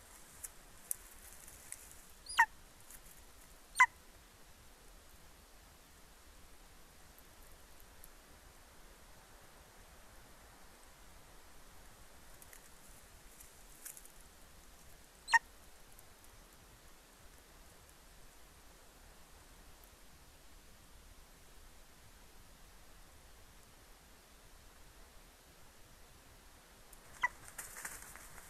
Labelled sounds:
Golden Eagle (Aquila chrysaetos)
- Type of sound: call